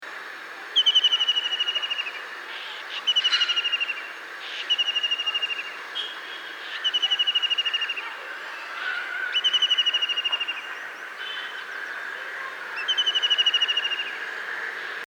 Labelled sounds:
White-throated Kingfisher (Halcyon smyrnensis)
- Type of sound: call, song
- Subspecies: fusca
- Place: Pune, Pune, Maharashtra, India
- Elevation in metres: 550
- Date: 2014-03-31 11:47